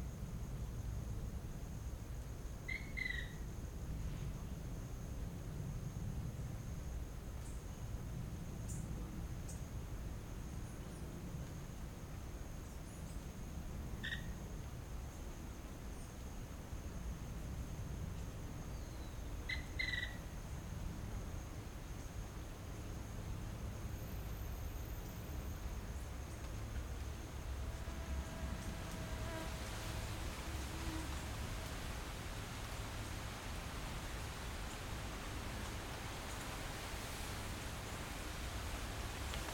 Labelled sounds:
Flammulated Bamboo Tyrant (Hemitriccus flammulatus)
- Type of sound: song